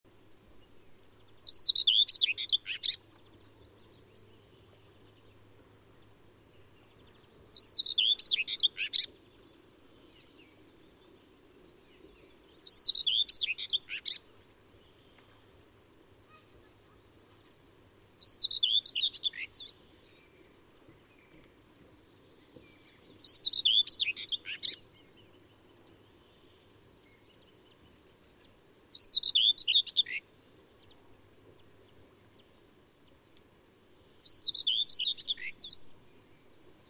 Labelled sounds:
Common Whitethroat (Curruca communis)
- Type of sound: song
- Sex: male
- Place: Evenes, Nordland, Norway
- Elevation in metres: 20
- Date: 2009-06-20 09:00